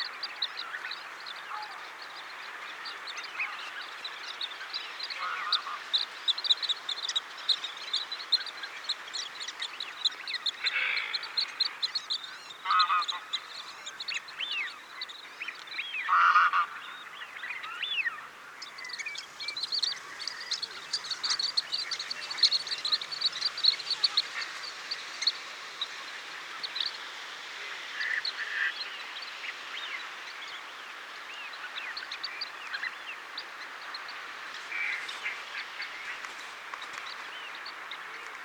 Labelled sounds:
Little Stint (Calidris minuta)
- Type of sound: flight call